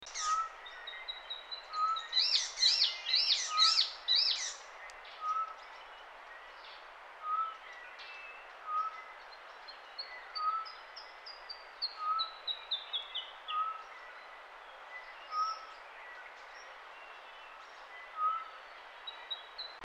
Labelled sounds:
Forest Batis (Batis mixta)
- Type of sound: song
- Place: Sawmill track, West Usambaras, Lushoto, Tanga Region, Tanzania
- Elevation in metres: 1800
- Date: 1999-09-07 07:20